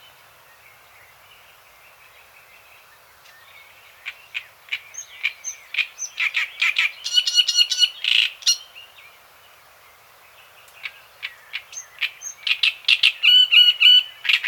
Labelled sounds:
Great Reed Warbler (Acrocephalus arundinaceus)
- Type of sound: song